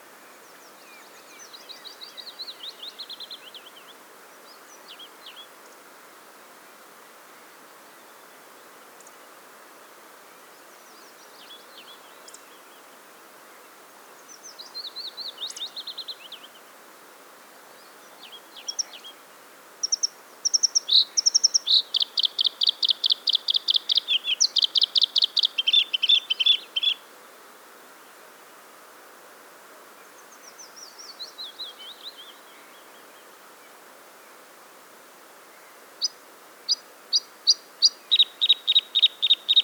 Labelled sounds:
Bluethroat (Luscinia svecica)
- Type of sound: song